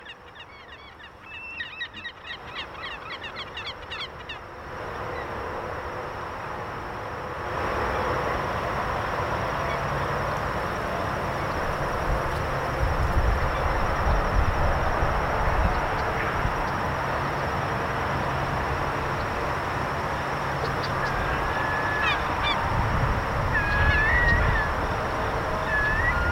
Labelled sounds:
American Herring Gull (Larus smithsonianus)
- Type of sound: call
- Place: Lyndhurst, Bergen County, New Jersey, United States
- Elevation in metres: 0
- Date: 2019-09-06 09:00
- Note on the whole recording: Long call and Wail